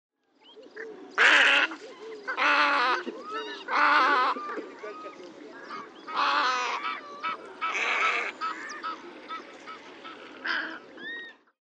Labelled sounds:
Little Egret (Egretta garzetta)
- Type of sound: call
- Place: Lake Awassa, Ethiopia
- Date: 2015-12-16 17:00